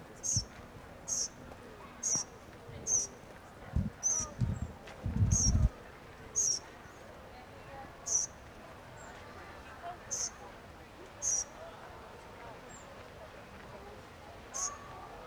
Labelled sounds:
Eurasian Wren (Troglodytes troglodytes)
- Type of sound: begging call
- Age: juvenile
- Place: Oxford Botanic Garden (near Oxford), Oxfordshire, England, United Kingdom
- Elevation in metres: 60
- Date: 2022-07-30 15:35
- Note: Oxford Botanic Garden. No edit